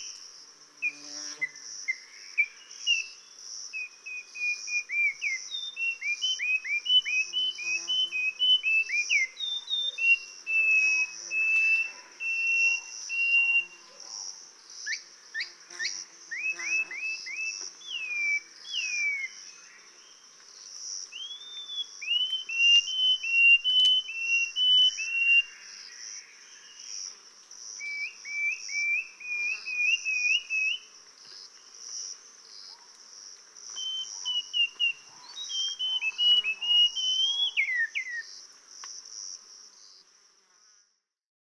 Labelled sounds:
Grey-winged Robin-Chat (Cossypha polioptera)
- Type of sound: song